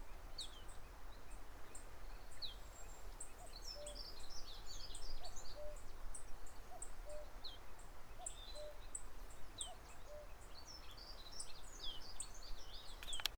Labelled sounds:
Yellow-throated Bunting (Emberiza elegans)
- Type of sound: song